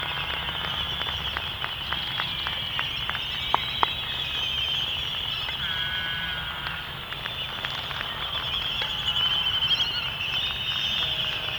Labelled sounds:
Laysan Albatross (Phoebastria immutabilis)